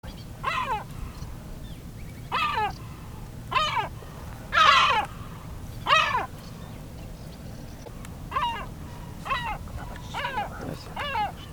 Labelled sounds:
Caspian Gull (Larus cachinnans)
- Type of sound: alarm call, flight call
- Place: Vorotynsky District, Nizhny Novgorod Oblast, Russian Federation
- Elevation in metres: 60
- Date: 2018-05-12 08:00